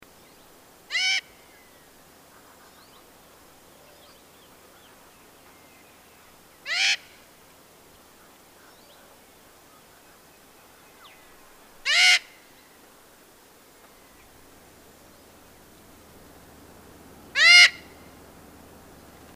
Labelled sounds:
Eclectus Parrot (Eclectus roratus)
- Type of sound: flight call
- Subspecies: solomonensis
- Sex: male
- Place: Betikama, Honiara, Capital Territory, Solomon Islands
- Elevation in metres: 10
- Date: 2015-10-01 07:19